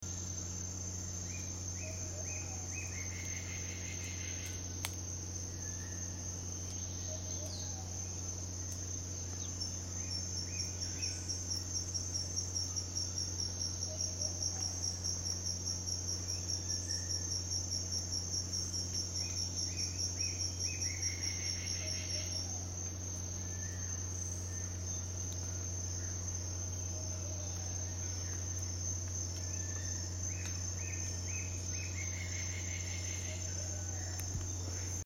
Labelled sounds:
Pearly Antshrike (Megastictus margaritatus)
- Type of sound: song
- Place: Puerto el Carmen del Putumayo, Putumayo, Sucumbíos, Ecuador
- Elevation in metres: 260
- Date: 2020-07-21 07:30